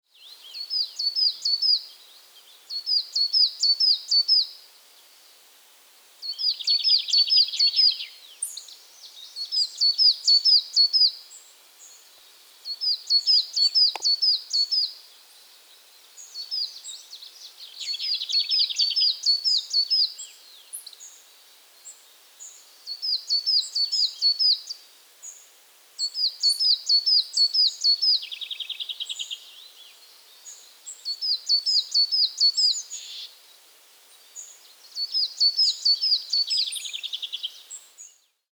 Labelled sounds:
Coal Tit (Periparus ater)
- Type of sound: song
- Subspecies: ater
- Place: Ridder, Ivanovskiy Mountains, Kazakhstan
- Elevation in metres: 1300
- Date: 2013-06-29 05:00